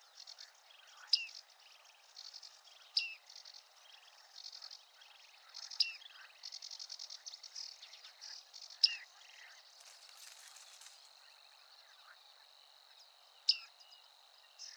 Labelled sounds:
Bearded Reedling (Panurus biarmicus)
- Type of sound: call
- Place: Prairies du Hode SW - route de l'estuaire (near Saint-Vigor-d'Ymonville), Seine-Maritime, Normandy, France
- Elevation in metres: 0
- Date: 2024-04-12 19:05